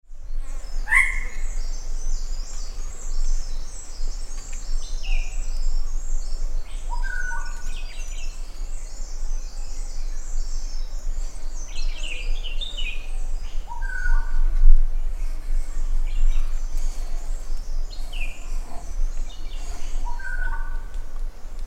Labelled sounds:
Black-hooded Oriole (Oriolus xanthornus)
- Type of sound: call
- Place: Molem National Park, Goa, India
- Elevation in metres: 100
- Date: 2015-03-06 13:00